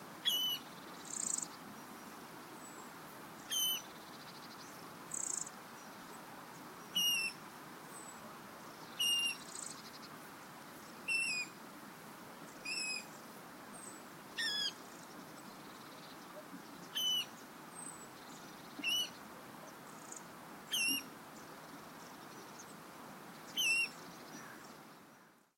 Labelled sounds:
Water Rail (Rallus aquaticus)
- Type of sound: call